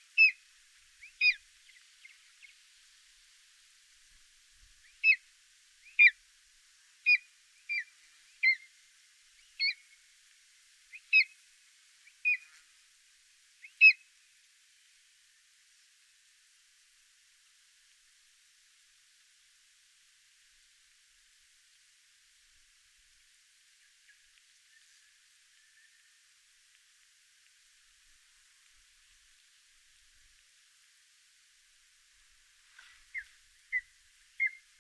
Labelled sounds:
Greater Spotted Eagle (Clanga clanga)
- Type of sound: call